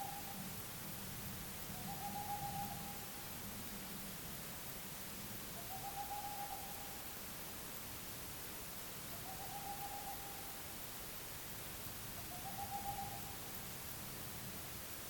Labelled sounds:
Boreal Owl (Aegolius funereus)
- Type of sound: song